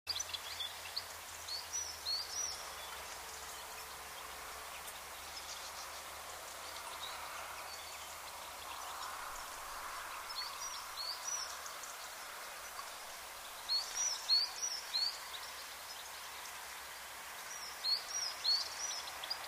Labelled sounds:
Coal Tit (Periparus ater)
- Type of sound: song
- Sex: male
- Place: refugio de la serpiente, estepa, Sevilla, Andalucía, Spain
- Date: 2015-12-21